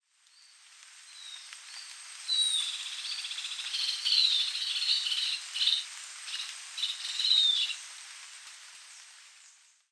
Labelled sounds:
Chestnut-backed Antbird (Poliocrania exsul)
- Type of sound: alarm call
- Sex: male
- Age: adult
- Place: El Empalme, Changuinola District, Bocas del Toro Province, Panama
- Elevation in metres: 60
- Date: 2023-12-13 11:28